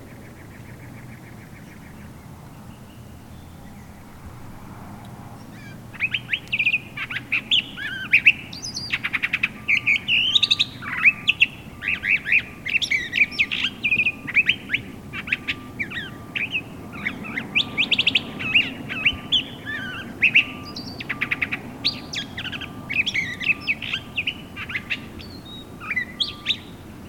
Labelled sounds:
Curve-billed Thrasher (Toxostoma curvirostre)
- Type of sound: song